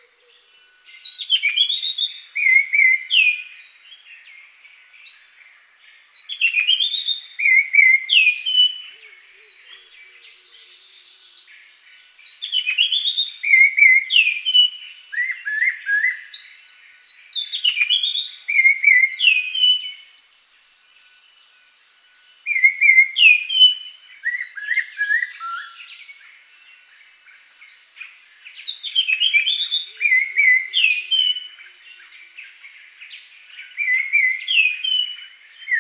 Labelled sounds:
Abyssinian Ground Thrush (Geokichla piaggiae)
- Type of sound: song